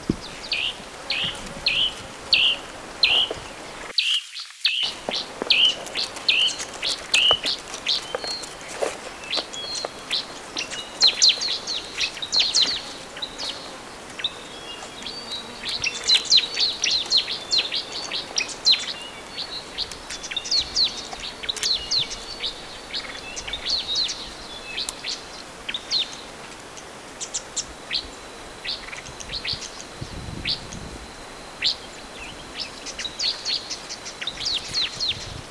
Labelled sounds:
Singing Cisticola (Cisticola cantans)